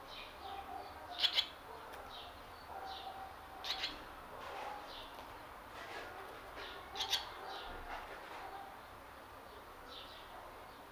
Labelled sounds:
Barn Swallow (Hirundo rustica)
- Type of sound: begging call